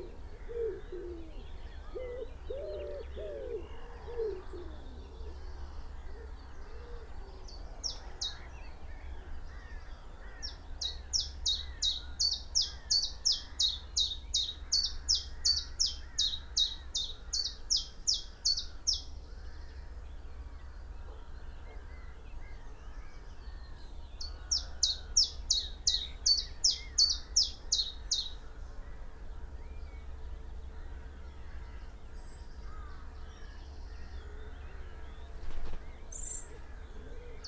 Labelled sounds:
Carrion Crow (Corvus corone)